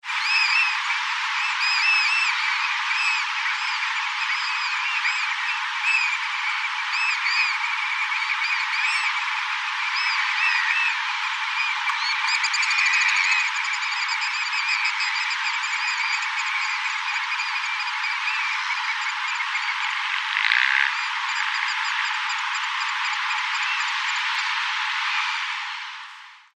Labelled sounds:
American Oystercatcher (Haematopus palliatus)
- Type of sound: call, song
- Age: adult
- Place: Quintero (near Concón), Valparaiso, Valparaíso, Chile
- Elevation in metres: 10
- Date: 2019-10-12 16:00